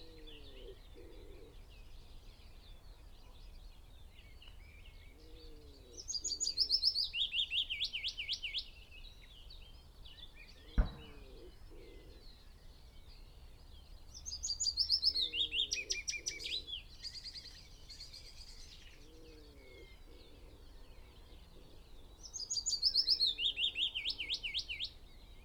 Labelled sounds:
Willow Warbler (Phylloscopus trochilus)
- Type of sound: song